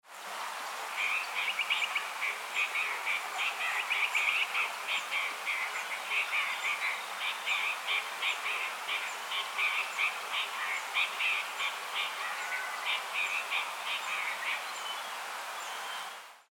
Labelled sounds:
Olive-breasted Greenbul (Arizelocichla kikuyuensis)
- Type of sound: call
- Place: Mgahinga National Park, Kisoro, Uganda
- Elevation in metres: 2400
- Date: 2015-02-24 07:50